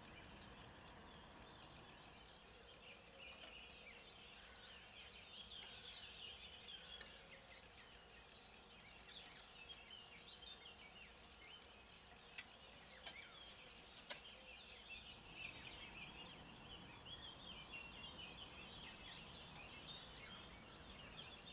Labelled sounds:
Common Swift (Apus apus)
- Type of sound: flight call